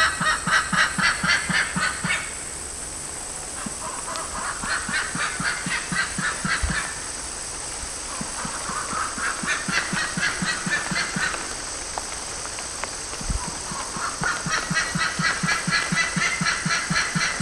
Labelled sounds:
Invisible Rail (Habroptila wallacii)
- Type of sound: song